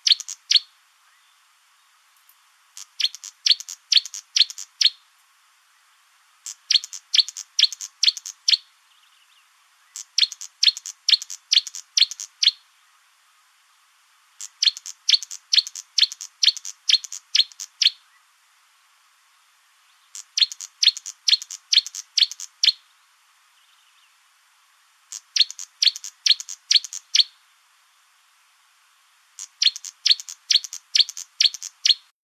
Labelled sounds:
Green-backed Camaroptera (Camaroptera brachyura)
- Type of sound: song